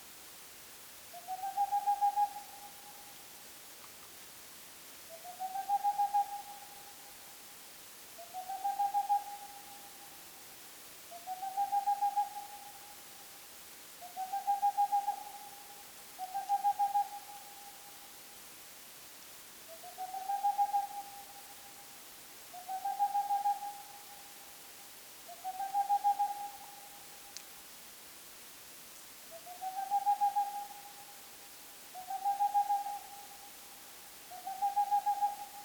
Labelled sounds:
Boreal Owl (Aegolius funereus)